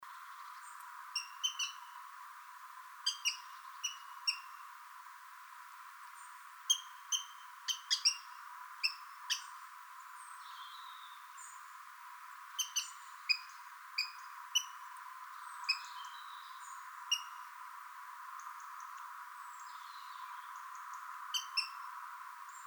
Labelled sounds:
Water Rail (Rallus aquaticus)
- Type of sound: call
- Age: adult
- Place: Osudden, Värnamo Municipality, Jönköpings län, Sweden
- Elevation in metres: 140
- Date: 2023-10-23 11:00
- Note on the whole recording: In what is called Videskogen. In among bushes in flooded area